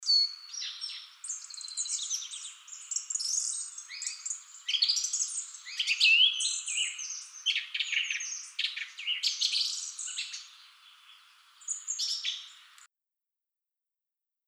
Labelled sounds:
Song Thrush (Turdus philomelos)
- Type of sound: song
- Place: Augsburg, Siebentischwald, (ObgaWe), Germany
- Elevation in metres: 500
- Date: 2012-03-20
- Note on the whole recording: • in mixed forest